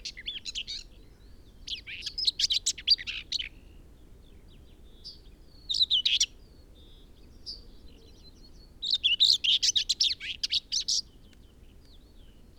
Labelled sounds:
Common Whitethroat (Curruca communis)
- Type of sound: song